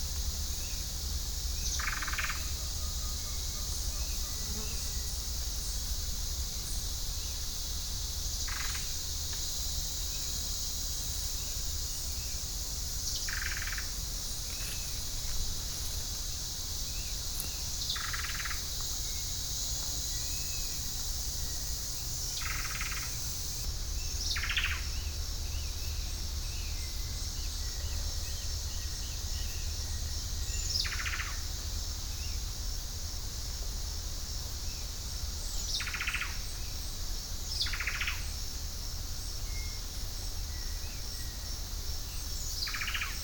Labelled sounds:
Bay Wren (Cantorchilus nigricapillus)
- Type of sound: song
- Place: Pipeline Road, Soberania National Park, Panama
- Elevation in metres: 70
- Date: 2017-07-03 10:19
- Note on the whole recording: Wren was foraging about 5 m above the ground, first singing a little song (for first minute here), then a repertoire of many full songs (starting at 1:01). Recording was normalized to -3 dB